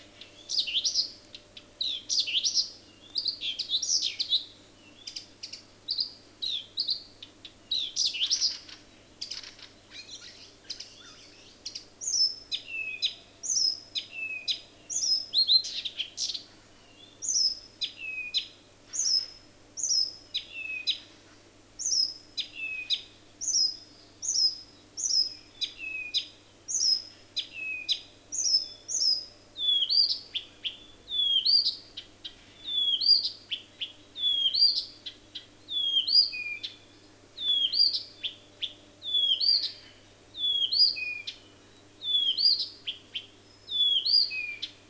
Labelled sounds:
Blyth's Reed Warbler (Acrocephalus dumetorum)